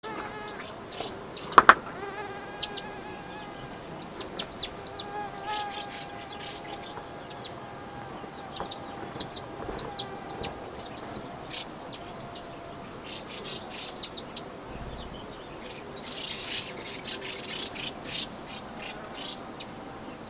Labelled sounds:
Siberian House Martin (Delichon lagopodum)
- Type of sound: alarm call, flight call
- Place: Momskiy Natsional'nyy Ulus, Sakha Republic, Russian Federation
- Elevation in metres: 360
- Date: 2021-06-19 16:30